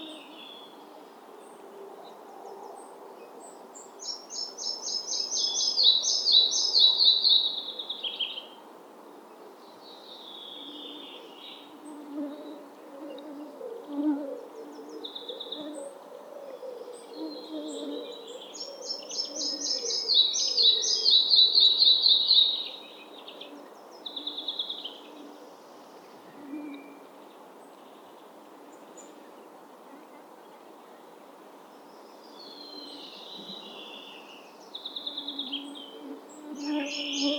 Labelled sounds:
Red-breasted Flycatcher (Ficedula parva)
- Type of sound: song